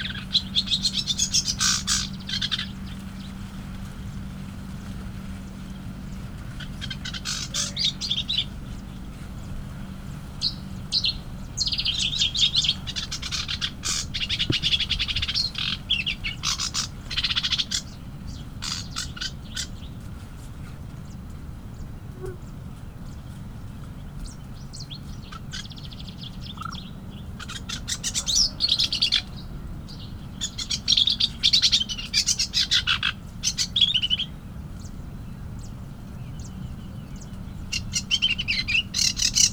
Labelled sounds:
Sedge Warbler (Acrocephalus schoenobaenus)
- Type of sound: song